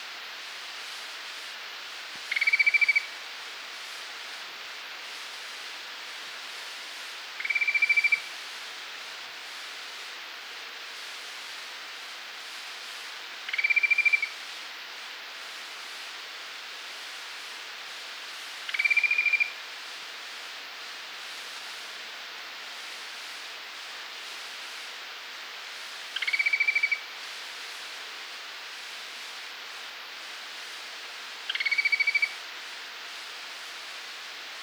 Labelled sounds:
Zimmer's Tody-Tyrant (Hemitriccus minimus)
- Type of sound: song